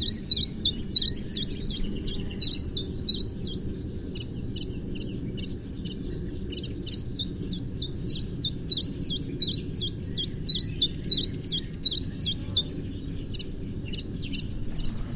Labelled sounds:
Common Chiffchaff (Phylloscopus collybita)
- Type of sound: song